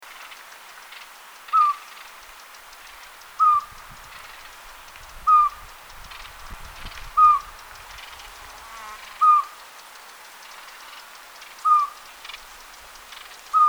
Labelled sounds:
Baja Pygmy Owl (Glaucidium hoskinsii)
- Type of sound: call
- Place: Sierra Las Pirras, Baja California Sur, Mexico
- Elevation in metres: 1100
- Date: 2015-05-01 10:04